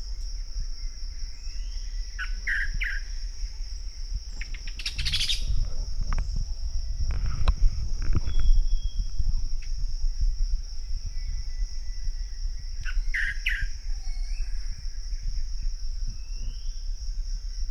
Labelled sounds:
White-bearded Greenbul (Criniger ndussumensis)